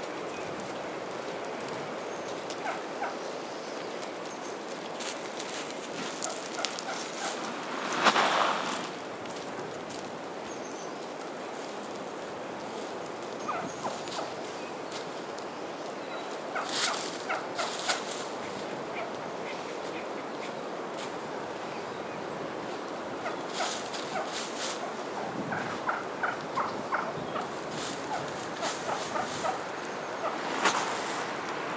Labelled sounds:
Wild Turkey (Meleagris gallopavo)